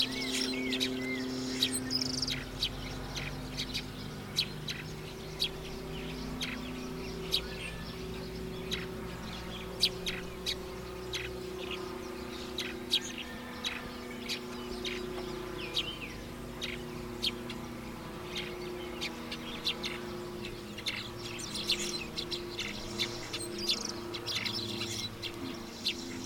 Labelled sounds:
Eurasian Tree Sparrow (Passer montanus)
- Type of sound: call
- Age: adult
- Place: eBird hotspot Praek Nam Daeng Marshlands & Fish Ponds, Samut Songkhram, Thailand
- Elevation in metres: 0
- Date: 2020-05-25 10:00
- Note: Recorded with my ZOOM H5 Handy Recorder. High Pass Filter applied with Audacity Sitting in a tree next to the road